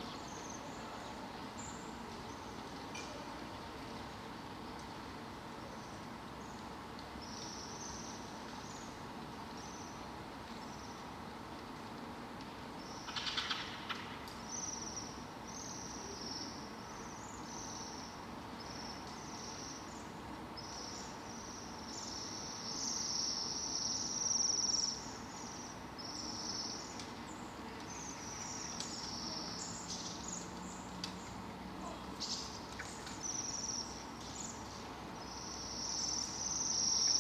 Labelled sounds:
Bohemian Waxwing (Bombycilla garrulus)